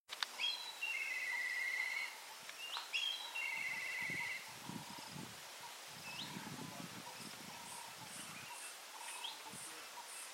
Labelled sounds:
Yellow-billed Kite (Milvus aegyptius)
- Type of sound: call
- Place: Drotsky's Cabins, Shakawe, Ngamiland North, North West, Botswana
- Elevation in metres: 1000
- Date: 2014-12-30 11:30